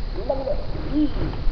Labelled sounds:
Wompoo Fruit Dove (Ptilinopus magnificus)
- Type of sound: call
- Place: Mission Beach, Cassowary Coast Regional, Queensland, Australia
- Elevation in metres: 10
- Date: 2015-08-17 09:30